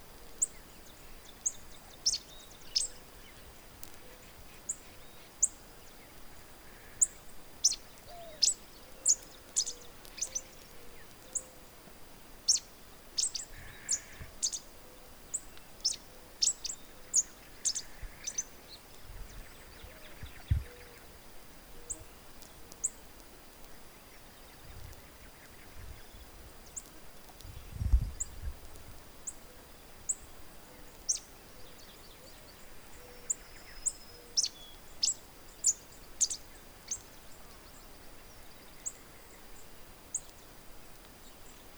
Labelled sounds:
Botteri's Sparrow (Peucaea botterii)
- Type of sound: song